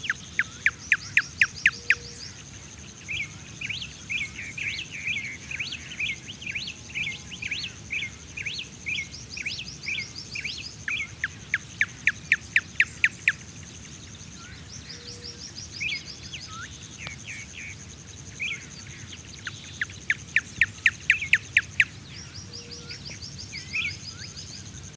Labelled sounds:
Elegant Crescentchest (Melanopareia elegans)
- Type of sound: song